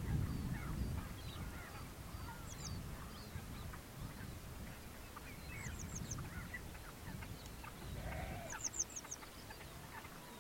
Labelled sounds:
Eastern Yellow Wagtail (Motacilla tschutschensis)